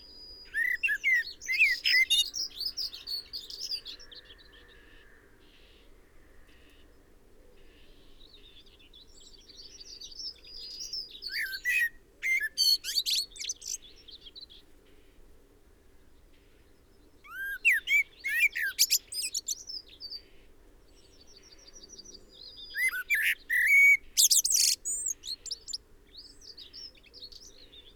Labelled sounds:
Common Blackbird (Turdus merula)